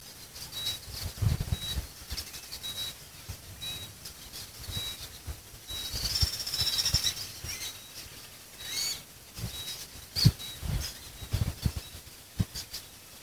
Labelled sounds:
Lesser Nothura (Nothura minor)
- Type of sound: call
- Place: Setor Samambaia, mata seca, perto da UFG-Agronomia, Goiânia-Goiás, Brazil
- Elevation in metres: 750
- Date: 2016-01-05 06:00
- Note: Área modificada com pastagens , gado e plantacoes de raizes ( mandiocas) onde vários tinamideos chegam para se alimentar delas - mas junto, área bem preservada da UFGO, Goiás onde se refugiam dentro do campo sujo - Margem esquerda do Rio Meia Ponte - Escola de Agronomia UFGO